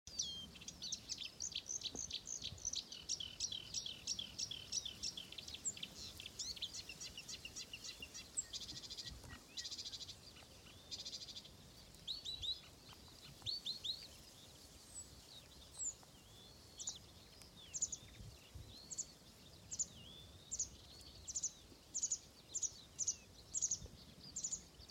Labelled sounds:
Marsh Warbler (Acrocephalus palustris)
- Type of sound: song
- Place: Strängnäs Municipality, Södermanlands län, Sweden
- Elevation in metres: 10
- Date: 2019-06-03 07:06